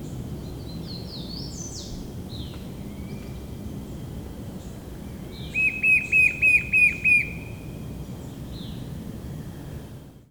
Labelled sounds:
White-shouldered Fire-eye (Pyriglena leucoptera)
- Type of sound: song